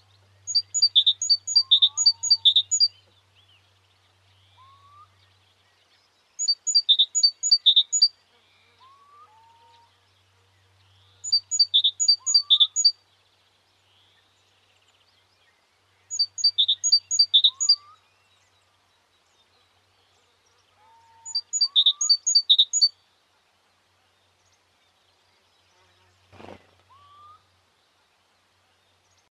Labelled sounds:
Great Tit (Parus major)
- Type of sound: song